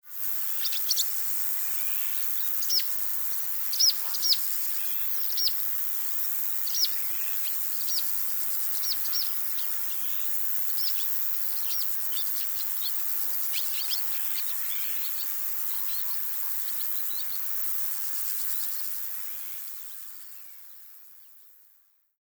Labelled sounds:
Barn Swallow (Hirundo rustica)
- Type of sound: alarm call, flight call
- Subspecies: rustica
- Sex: male
- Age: adult
- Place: Gmina Baranów (near Baranów), powiat grodziski, Mazowieckie, Poland
- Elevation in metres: 90
- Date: 2021-07-25 14:00